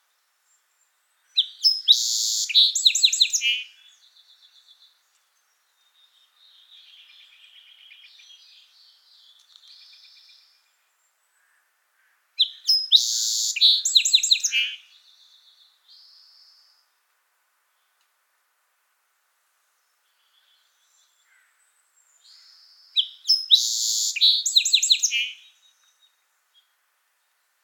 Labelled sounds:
Song Sparrow (Melospiza melodia)
- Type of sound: song